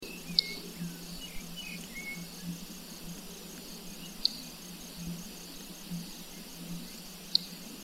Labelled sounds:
Fork-tailed Flycatcher (Tyrannus savana)
- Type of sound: call
- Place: São Miguel Arcanjo, São Paulo, Brazil
- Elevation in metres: 800
- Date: 2011-12-23 15:00